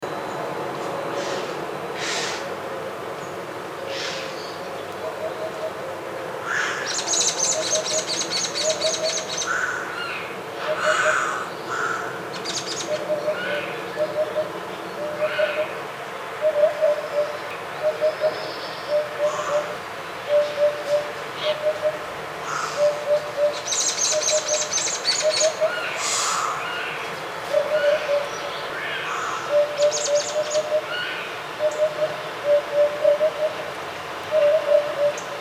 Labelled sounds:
Eurasian Hoopoe (Upupa epops)
- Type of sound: alarm call, call, song
- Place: Montpellier, Hérault, Occitanie, France
- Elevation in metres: 40
- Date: 2023-04-04 08:30
- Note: Agonistic behaviour between two males